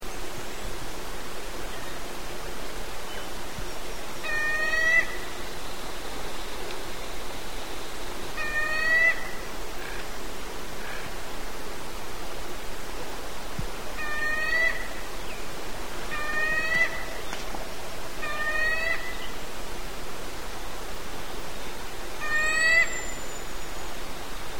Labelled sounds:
Hooded Mountain Toucan (Andigena cucullata)
- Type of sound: Song
- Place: Río Milluni low camp, near Titi Amaya; Inquisivi, La Paz, Bolivia
- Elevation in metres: 3100
- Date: 1993-11-22 7:00